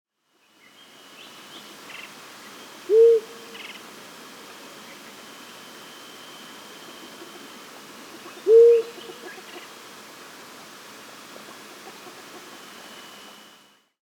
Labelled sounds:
Little Buttonquail (Turnix velox)
- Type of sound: song
- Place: Mount Wood Homestead area, Sturt NP, New South Wales, Australia
- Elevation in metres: 130
- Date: 2020-08-28 21:30